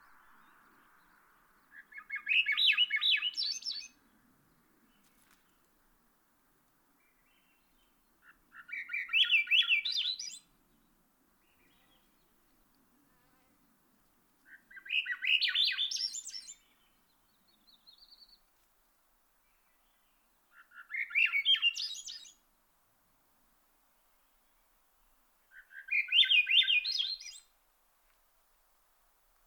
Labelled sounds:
Swainson's Thrush (Catharus ustulatus)
- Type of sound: song
- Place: Grizzly Creek, Kananaskis Trail, Alberta, Canada
- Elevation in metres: 1675
- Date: 2007-06-23 21:23